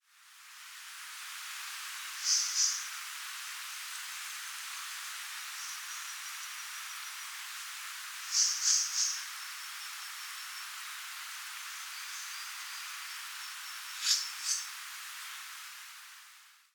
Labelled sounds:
Spectacled Monarch (Symposiachrus trivirgatus)
- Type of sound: call
- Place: Cape Tribulation, Queensland, Australia
- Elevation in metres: 220
- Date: 2013-08-02 13:00
- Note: Recorded on the trail to Mt. Sorrow top. Habitat: tropical rainforest. Recording modified: noise removal, high pass filtering (< 2000 Hz), amplifying